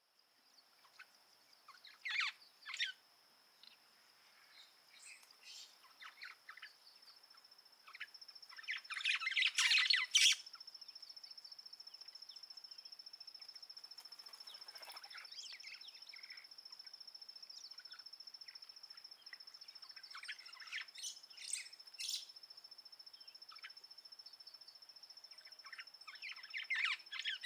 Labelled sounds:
White-browed Sparrow-Weaver (Plocepasser mahali)
- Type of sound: call
- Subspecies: melanorhynchus
- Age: adult
- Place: Swara Plains Conservancy, Lukenya, Machakos County, Kenya
- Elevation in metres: 1600
- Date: 2020-02-01 07:45
- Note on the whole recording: A few birds calling from top of a bush